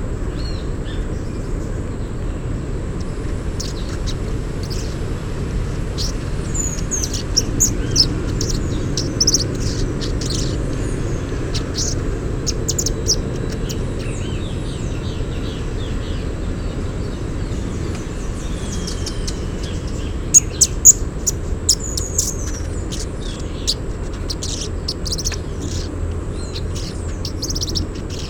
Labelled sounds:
Scaly-breasted Hummingbird (Phaeochroa cuvierii)
- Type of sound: song